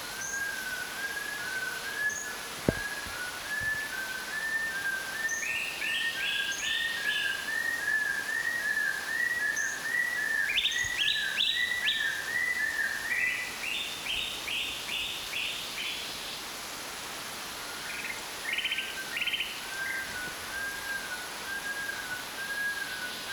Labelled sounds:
Barred Long-tailed Cuckoo (Cercococcyx montanus)
- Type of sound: song